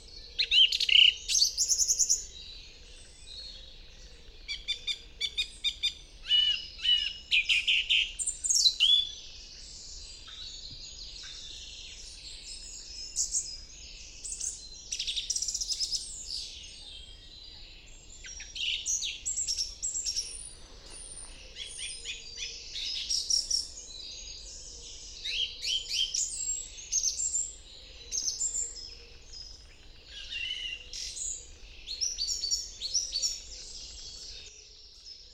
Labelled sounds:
Song Thrush (Turdus philomelos)
- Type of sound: song
- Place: Valle du Gesvres entre pont de Massigné y Pont de Forges, La Chapelle-sur-Erdre, Loire-Atlantique, Pays de la Loire, France
- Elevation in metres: 10
- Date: 2022-05-03 06:59